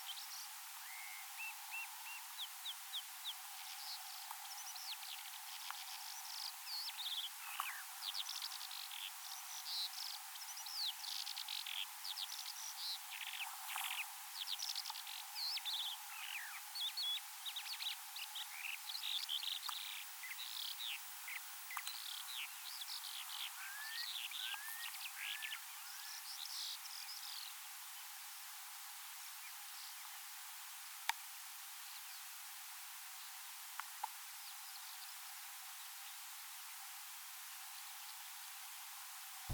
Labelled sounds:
Calandra Lark (Melanocorypha calandra)
- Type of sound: song